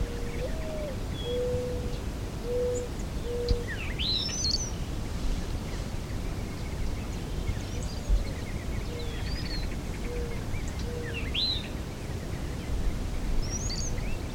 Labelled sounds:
White-eyed Vireo (Vireo griseus)
- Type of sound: song